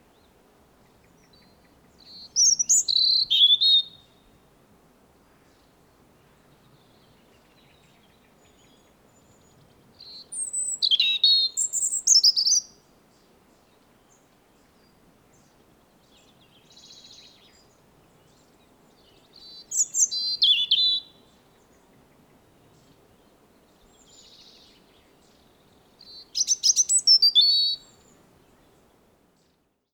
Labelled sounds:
European Robin (Erithacus rubecula)
- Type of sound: song